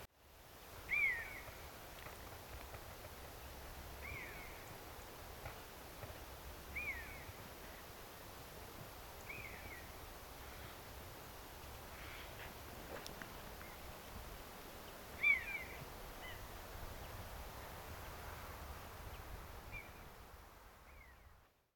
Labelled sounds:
Common Buzzard (Buteo buteo)
- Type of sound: call
- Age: adult
- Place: La Moraña (near Arévalo), Ávila, Castilla y León, Spain
- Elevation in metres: 850
- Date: 2021-01-02 13:30
- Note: Couple flying over a little mixed forest of Pinus and Quercus ilex